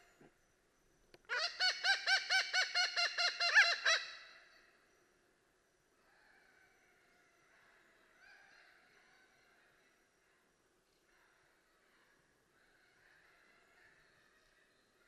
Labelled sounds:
Thick-billed Parrot (Rhynchopsitta pachyrhyncha)
- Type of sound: call